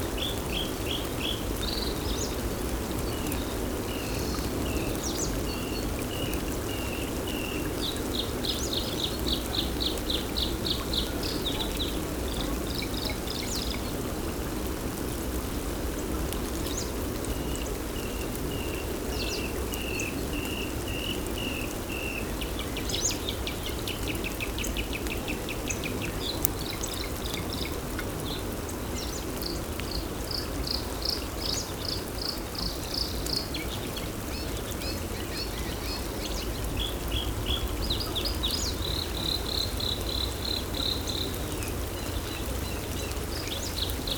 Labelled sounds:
Bluethroat (Luscinia svecica)
- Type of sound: song